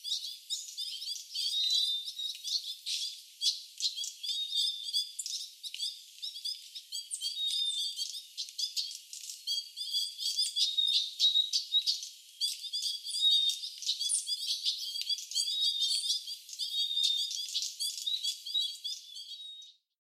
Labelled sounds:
Yellow-collared Chlorophonia (Chlorophonia flavirostris)
- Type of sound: call